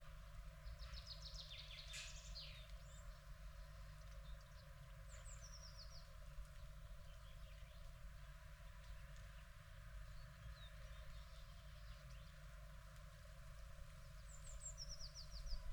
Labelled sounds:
Eurasian Blue Tit (Cyanistes caeruleus)
- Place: diedorf, kursana..domizil..'haus vinzenz'/schwaben, bayern, Germany
- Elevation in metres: 500
- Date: 2023-03-04